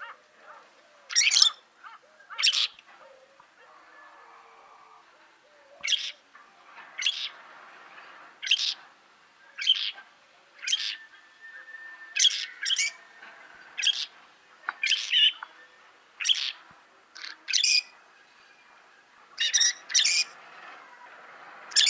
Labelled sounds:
Great Grey Shrike (Lanius excubitor)
- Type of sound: song